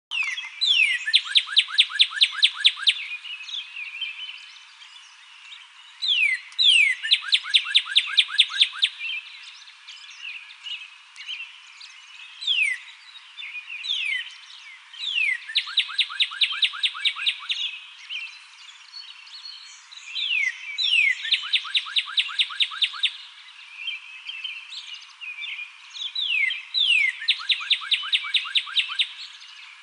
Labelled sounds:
Northern Cardinal (Cardinalis cardinalis)
- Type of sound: dawn song
- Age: adult
- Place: Jamestown, Chautauqua County, New York, United States
- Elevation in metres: 460
- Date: 2022-05-19 05:00
- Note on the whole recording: Residential neighborhood. Bird was singing from a clump of Lilac Shrubbery approximately 6 meters away. High pass Filter used @900 hZ